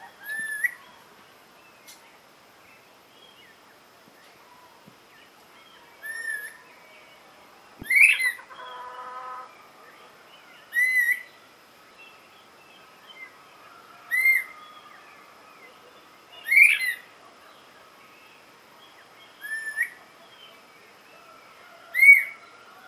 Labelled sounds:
Brown-crested Flycatcher (Myiarchus tyrannulus)
- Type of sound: song